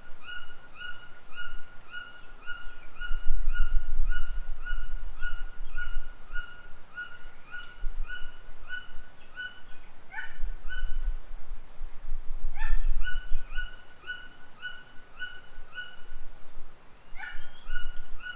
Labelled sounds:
White-throated Toucan (Ramphastos tucanus)
- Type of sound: song